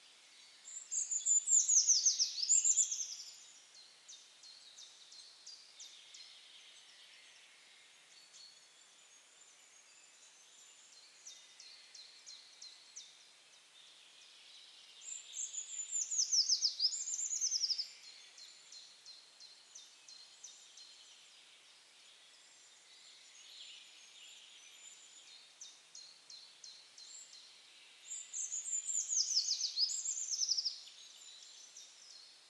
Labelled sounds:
Eurasian Treecreeper (Certhia familiaris)
- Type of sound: song
- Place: Stolowe Mts. NP, Kudowa-Zdrój, kłodzki, Województwo dolnośląskie, Poland
- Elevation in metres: 750
- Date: 2019-05-16 16:00
- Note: spruce forest near the stream